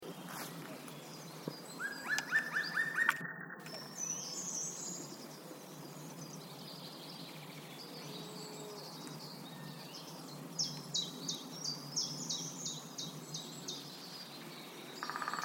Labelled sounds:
Black Woodpecker (Dryocopus martius)
- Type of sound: drumming, song
- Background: Dendrocopos medius (song)
- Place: Quinçay, Vienne, Poitou-Charentes, France
- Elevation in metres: 140
- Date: 2015-04-11 08:30
- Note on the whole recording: Mixed forest (here mostly beech)